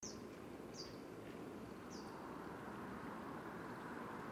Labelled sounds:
Japanese Wagtail (Motacilla grandis)
- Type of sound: flight call
- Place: Karuizawa-machi, Nagano-ken, Japan
- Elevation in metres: 900
- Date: 2015-01-18 13:00